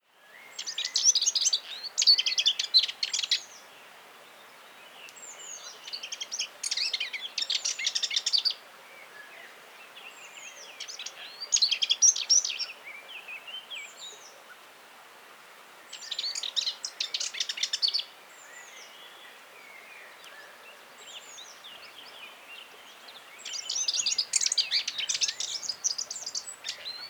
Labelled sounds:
Eastern Subalpine Warbler (Curruca cantillans)
- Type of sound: song
- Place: Souel, Tarn, Occitanie, France
- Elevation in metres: 220
- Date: 2017-03-26 18:45